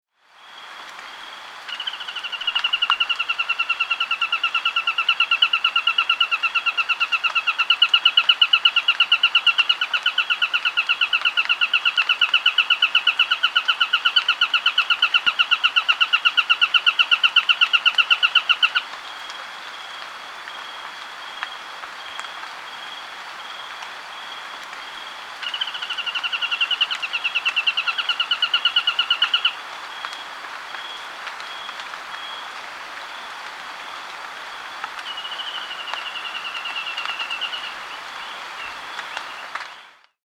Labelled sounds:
Narino Tapaculo (Scytalopus vicinior)
- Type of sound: song
- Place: RNA Las Tangaras near Carmen del Atrato, Antioquia, Colombia
- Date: 2011-02-08 16:00